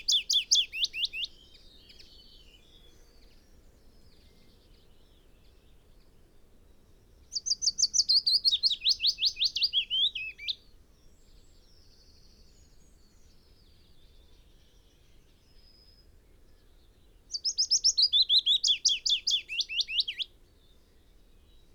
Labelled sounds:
Willow Warbler (Phylloscopus trochilus)
- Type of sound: song